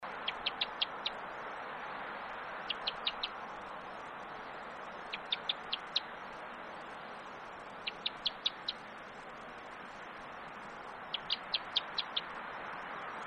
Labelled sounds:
Hermit Thrush (Catharus guttatus)
- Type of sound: call
- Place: Fourth-of-July Creek, Denali National Preserve, Alaska, United States
- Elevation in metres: 1000
- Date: 2012-05-26 17:05
- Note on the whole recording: Two varieties of short calls, with each type repeated for about 30 seconds. The latter call was far more commonly heard at this site. The habitat was a moist subalpine alder slope above a fast-moving creek